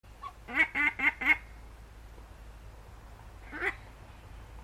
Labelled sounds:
White-faced Ibis (Plegadis chihi)
- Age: adult
- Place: Centro de Rehabilitación de Aves Rapaces, Talagante, Región Metropolitana, Chile
- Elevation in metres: 340
- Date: 2019-03-12 17:00
- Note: Ejemplar que llega a un estanque de peces ornamentales